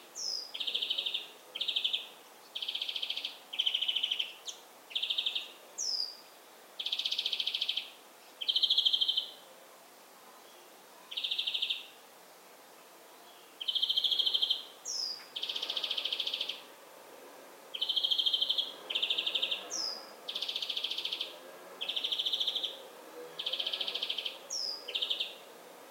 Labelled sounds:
European Greenfinch (Chloris chloris)
- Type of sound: song